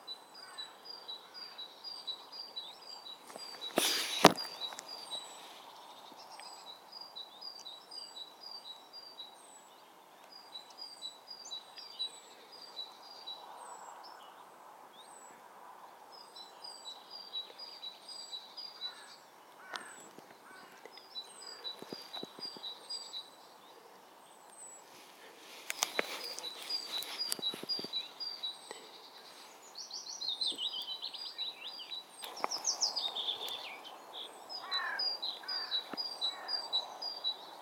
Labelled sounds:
Willow Warbler (Phylloscopus trochilus)
- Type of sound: song